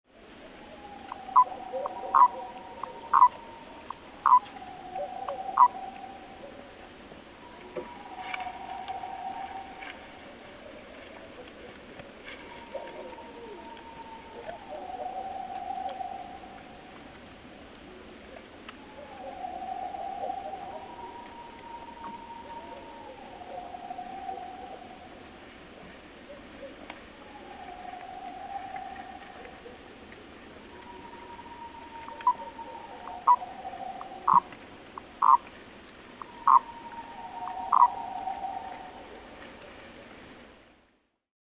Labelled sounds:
Tawny Owl (Strix aluco)
- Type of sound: call
- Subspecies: aluco
- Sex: female, male
- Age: adult
- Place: Gmina Kampinos (near Kampinos), warszawski zachodni, mazowieckie, Poland
- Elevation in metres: 90
- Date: 2020-04-12 23:00